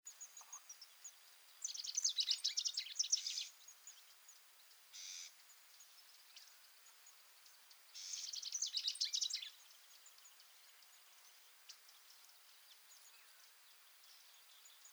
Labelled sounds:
Rufous-crowned Sparrow (Aimophila ruficeps)
- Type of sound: song
- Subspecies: scottii
- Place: Round Valley, Chiricahua Mountains, Cochise Co., Arizona, United States
- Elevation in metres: 1300
- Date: 2010-08-17 08:09